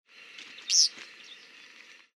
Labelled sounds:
Rüppell's Black Chat (Myrmecocichla melaena)